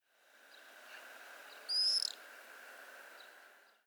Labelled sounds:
Common Swift (Apus apus)
- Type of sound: flight call
- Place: Tychy Hetmańska (near Tychy), Tychy, śląskie, Poland
- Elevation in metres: 260
- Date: 2020-05-23 07:50
- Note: Urban area, high pass filter 2500 Hz 6 dB, ZOOM H1n